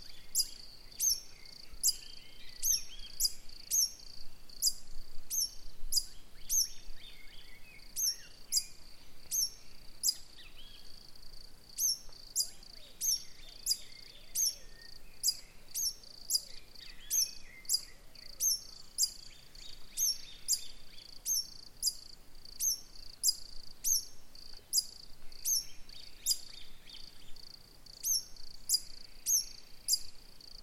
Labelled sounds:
Scale-throated Hermit (Phaethornis eurynome)
- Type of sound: song